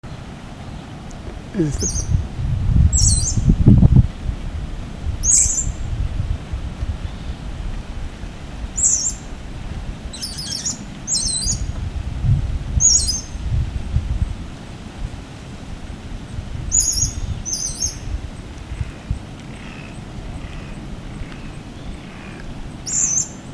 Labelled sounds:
Kuhl's Lorikeet (Vini kuhlii)
- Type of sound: call, song
- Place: Amaru, Rimatara, French Polynesia, France
- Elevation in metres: 10
- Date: 2011-03-16 14:00